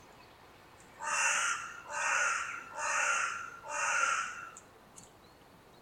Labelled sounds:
Carrion Crow (Corvus corone)
- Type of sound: call
- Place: Great Britain (near Highbridge), Somerset, England, United Kingdom
- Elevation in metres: 10
- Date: 2020-05-01 06:00